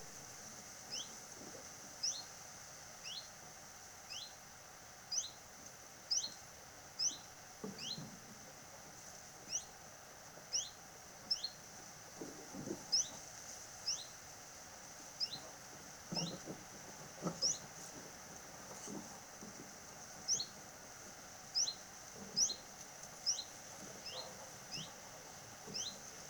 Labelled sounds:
Common Chiffchaff (Phylloscopus collybita)
- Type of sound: call
- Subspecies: collybita
- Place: Coddstown, Wexford, County Wexford, Ireland
- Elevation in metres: 0
- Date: 2023-12-17 16:00